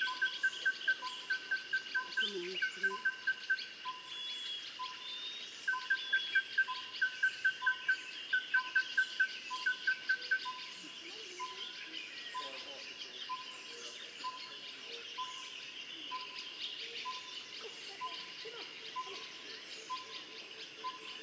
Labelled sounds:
Yellow-throated Tinkerbird (Pogoniulus subsulphureus)
- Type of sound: song